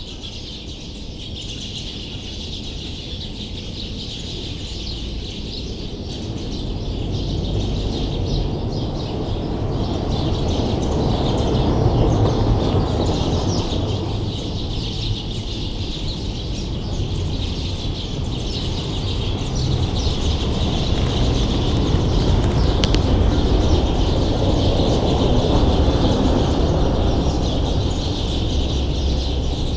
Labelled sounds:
House Sparrow (Passer domesticus)
- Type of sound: song